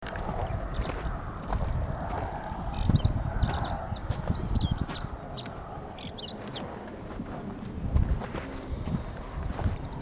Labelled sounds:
Olive-backed Pipit (Anthus hodgsoni)
- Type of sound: song
- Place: Noyabrsk, Gorod Noyabr'sk, Yamalo-Nenetskiy, Russian Federation
- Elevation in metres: 100
- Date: 2018-06-07 03:30